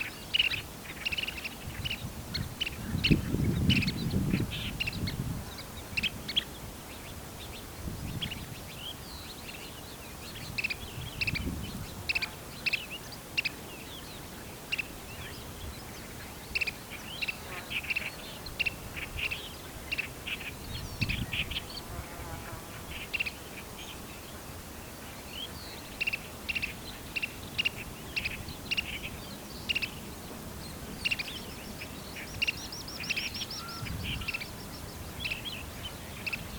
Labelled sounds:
Kentish Plover (Charadrius alexandrinus)
- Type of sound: call